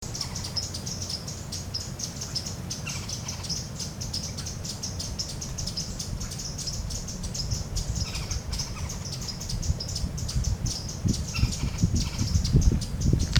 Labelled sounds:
Ovenbird (Seiurus aurocapilla)
- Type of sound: call
- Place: Guanaja, Road to North-East Bight, Honduras
- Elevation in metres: 30
- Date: 2016-11-23 10:30